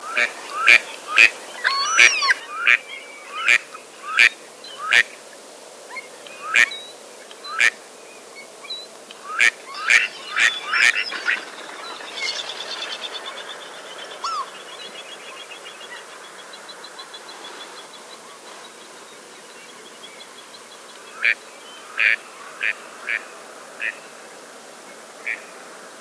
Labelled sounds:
Gadwall (Mareca strepera)
- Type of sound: call, flight call
- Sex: male
- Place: TISNES, TROMSØ, Norway
- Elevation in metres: 10
- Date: 2019-05-12 18:00
- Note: Played female sound, 2 males together in the pool